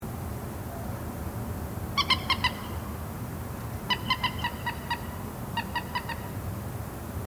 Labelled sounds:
Common Moorhen (Gallinula chloropus)
- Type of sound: nocturnal flight call
- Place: Driel, Overbetuwe, Gelderland, Netherlands
- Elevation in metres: 10
- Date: 2020-04-12 23:45